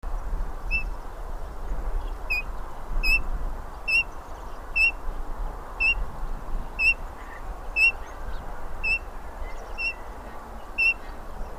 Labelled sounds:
Black-winged Kite (Elanus caeruleus)
- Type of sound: call, flight call
- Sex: female, male
- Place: espartinas, sevilla, andalucía, Spain
- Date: 2017-01-07